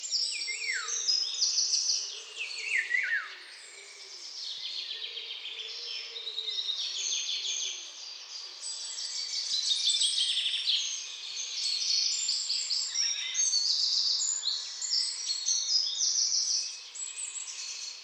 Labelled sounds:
Eurasian Golden Oriole (Oriolus oriolus)
- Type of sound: song
- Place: Les Bréviaires, Yvelines, Île-de-France, France
- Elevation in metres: 170
- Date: 2020-05-24 06:00